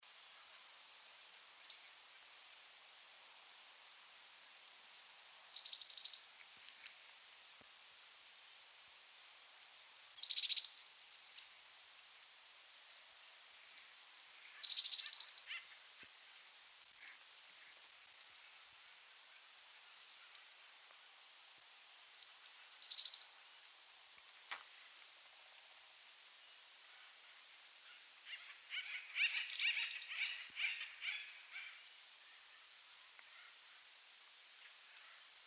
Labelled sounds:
American Bushtit (Psaltriparus minimus)
- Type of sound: call
- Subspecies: melanurus
- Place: Middle Peak, San Diego, California, United States
- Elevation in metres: 1500
- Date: 2000-04-16
- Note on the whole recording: for subspecies, see Unitt (2004)